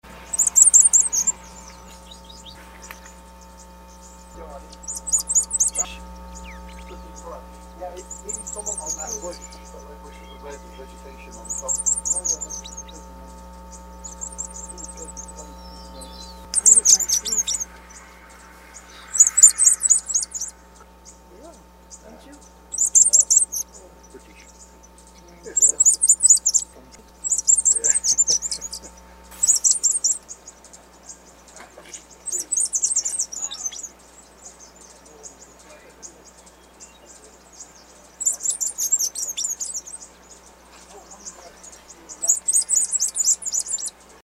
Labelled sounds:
Slaty Flowerpiercer (Diglossa plumbea)
- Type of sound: song
- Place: Volcan Irazu National Park, Costa Rica
- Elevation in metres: 3400
- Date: 2014-01-06 10:30